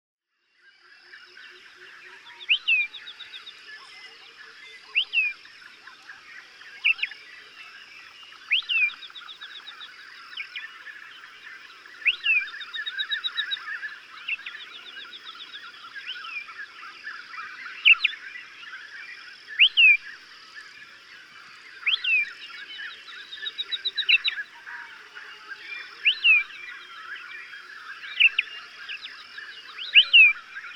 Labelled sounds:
Fülleborn's Longclaw (Macronyx fuelleborni)
- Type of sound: song
- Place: Kawambwa area, Luapula province, Zambia
- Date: 2016-09-17 05:30